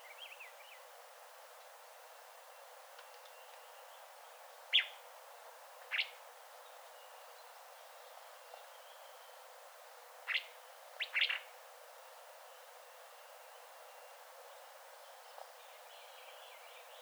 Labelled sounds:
Olivaceous Elaenia (Elaenia mesoleuca)